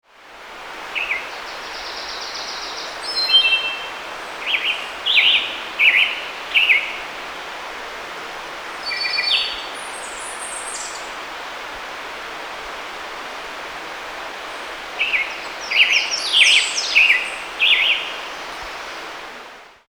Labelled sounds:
Flame-colored Tanager (Piranga bidentata)
- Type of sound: song
- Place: Cusuco National Park, Honduras
- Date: 2014-06-09 09:00
- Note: Full song starts at 0:04 Graces Warbler- 0:02, Slate-throated Whitestart 0:15